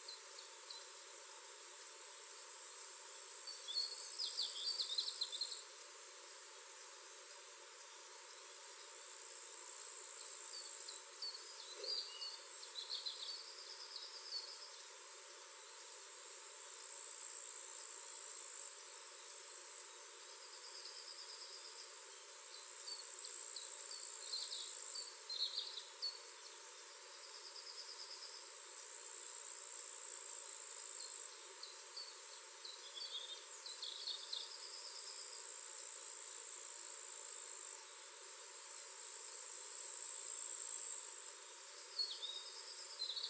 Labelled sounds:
European Robin (Erithacus rubecula)
- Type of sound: song